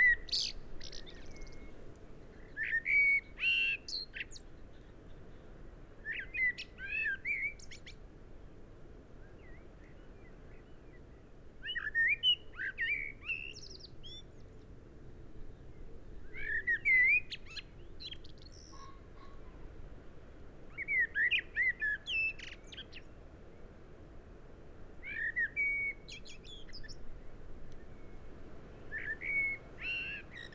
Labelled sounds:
Common Blackbird (Turdus merula)
- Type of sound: song